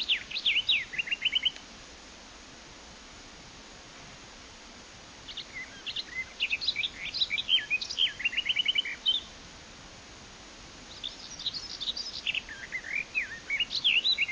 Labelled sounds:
Garden Warbler (Sylvia borin)
- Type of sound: song